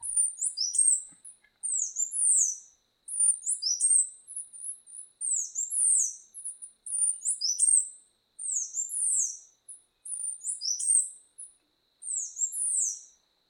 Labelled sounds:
White-browed Brushfinch (Arremon torquatus)
- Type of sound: song
- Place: Florida, Departamento de Santa Cruz, Bolivia
- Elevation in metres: 2100
- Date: 2021-03-09 17:16